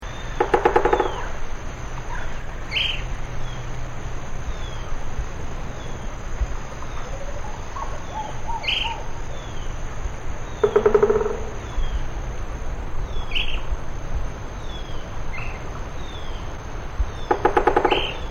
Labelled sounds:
Crimson-crested Woodpecker (Campephilus melanoleucos)
- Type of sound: drumming
- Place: General location in Beni department, Beni, Bolivia
- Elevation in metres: 125
- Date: 1998-06-18 9:38